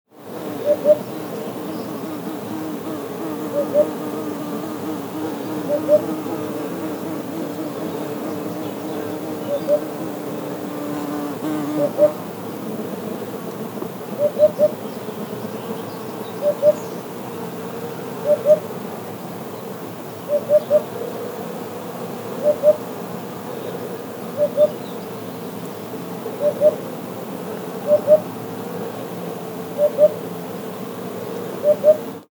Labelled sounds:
Eurasian Hoopoe (Upupa epops)
- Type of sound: song
- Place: Podgorica, Podgorica, Montenegro
- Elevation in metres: 240
- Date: 2016-05-28 09:00